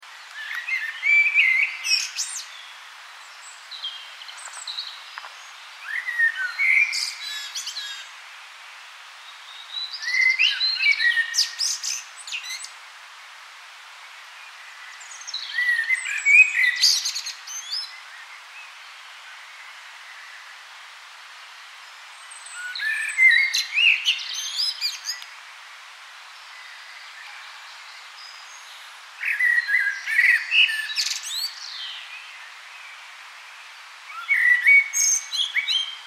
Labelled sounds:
Common Blackbird (Turdus merula)
- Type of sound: song
- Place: Hage, Niedersachsen, Fürstenwald, Burg Berum, Germany
- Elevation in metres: 5
- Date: 2015-05-15 20:38
- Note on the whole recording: top of a tree on wayside in a stand of spruce, follows XC276863 after a short break